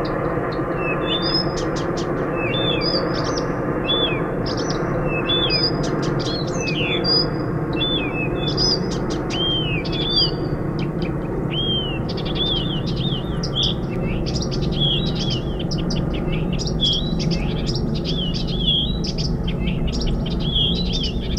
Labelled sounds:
Blyth's Reed Warbler (Acrocephalus dumetorum)